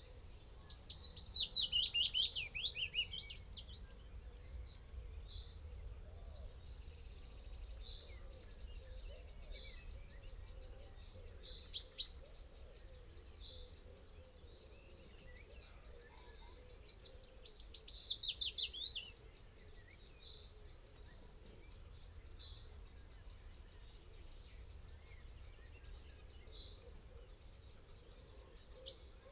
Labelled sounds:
Willow Warbler (Phylloscopus trochilus)
- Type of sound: song